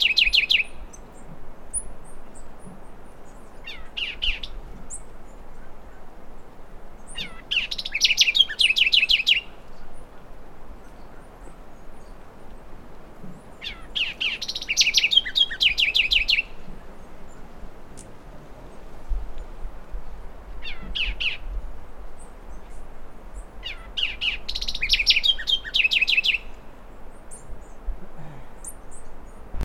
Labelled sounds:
House Wren (Troglodytes aedon)
- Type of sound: song